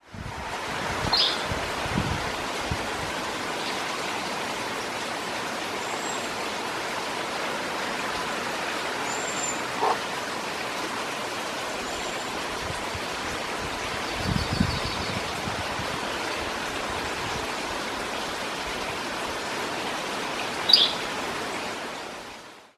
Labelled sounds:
Yellow-bellied Flycatcher (Empidonax flaviventris)
- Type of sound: song
- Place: Okemo Mountain, Rutland County, Vermont, United States
- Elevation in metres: 950
- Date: 2016-06-08 09:09